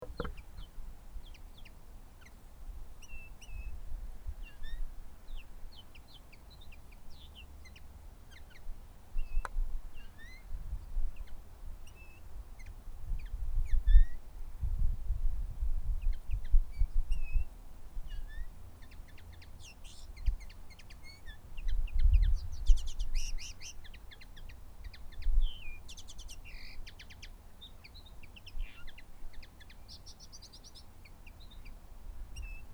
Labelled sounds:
Common Linnet (Linaria cannabina)
- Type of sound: song
- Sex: male
- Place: Great Britain (near Exton), Rutland, England, United Kingdom
- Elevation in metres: 70
- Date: 2019-04-11 14:10
- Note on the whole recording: Song from bird in hawthorn in sheltered valley